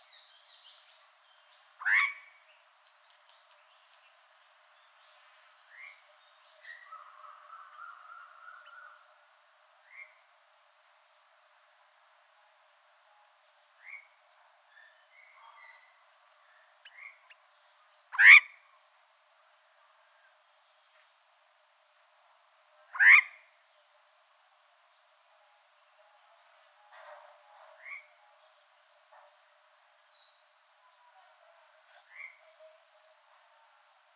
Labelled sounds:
Black-hooded Oriole (Oriolus xanthornus)